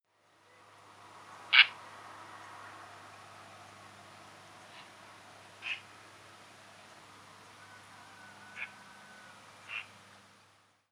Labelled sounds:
Purple Heron (Ardea purpurea)
- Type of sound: flight call
- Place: Área Metropolitana de Sevilla (near Isla Mayor), Sevilla, Andalucía, Spain
- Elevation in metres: 0
- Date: 2018-08-07 07:23
- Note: two possibly three birds flying over